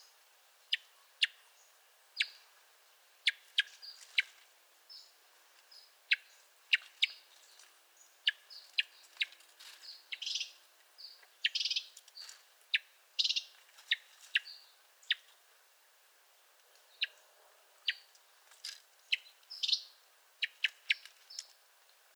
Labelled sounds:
Hermit Thrush (Catharus guttatus)
- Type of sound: call